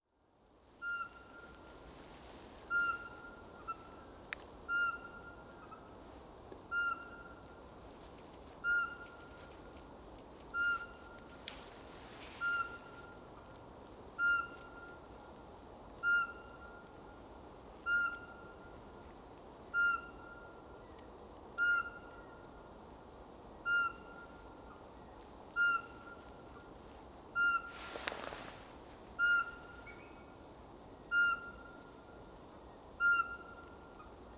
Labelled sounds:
Eurasian Pygmy Owl (Glaucidium passerinum)
- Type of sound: song
- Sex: female, male
- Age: adult
- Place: Dresden, Sachsen, Germany
- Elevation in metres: 260
- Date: 2023-02-09 17:40